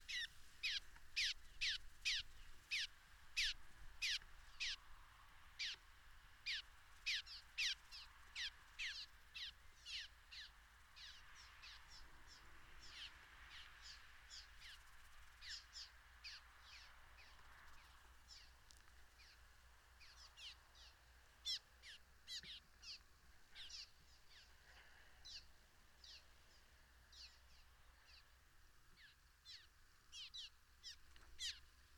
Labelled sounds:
American Cliff Swallow (Petrochelidon pyrrhonota)
- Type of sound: flight call
- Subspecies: melanogaster
- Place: Topolobampo, Ahome, Sinaloa, Mexico
- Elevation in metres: 0
- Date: 2019-07-03 19:00